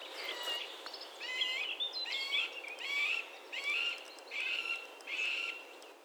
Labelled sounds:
Middle Spotted Woodpecker (Dendrocoptes medius)
- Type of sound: song
- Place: Leszno, Leszno, wielkopolskie, Poland
- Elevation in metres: 120
- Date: 2020-04-22 13:09
- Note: Recording modifications: high pass filter 300 Hz 48dB. Canon 1100D (audio extracted from the video). Modified using Audacity. Habitat: Mixed forest. Weather and other conditions: Sunny, little cloudy